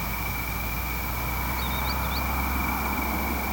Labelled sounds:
Green Sandpiper (Tringa ochropus)
- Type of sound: flight call, nocturnal flight call
- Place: Arrondissement de Tulle (near Lagarde-Marc-la-Tour), Corrèze, Nouvelle-Aquitaine, France
- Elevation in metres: 500
- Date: 2021-09-05 00:45